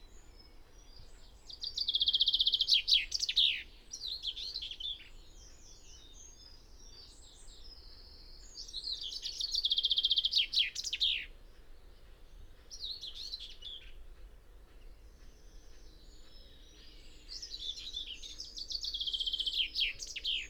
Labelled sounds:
Common Chaffinch (Fringilla coelebs)
- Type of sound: song